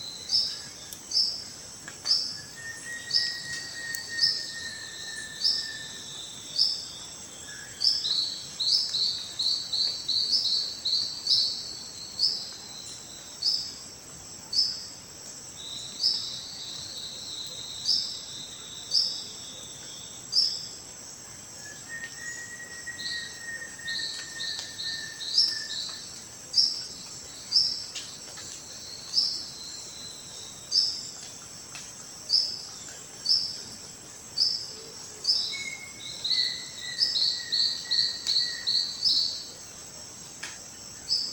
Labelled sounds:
Black-capped Pygmy Tyrant (Myiornis atricapillus)
- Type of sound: song